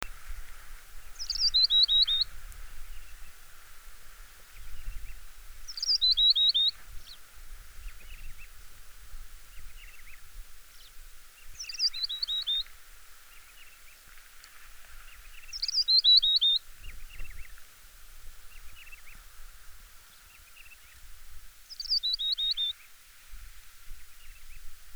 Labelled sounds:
Streaked Scrub Warbler (Scotocerca inquieta)
- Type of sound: song
- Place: Har Hanegev Hadromi, Be'er Sheva, South District, Israel
- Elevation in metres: 800
- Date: 2016-03-26 07:30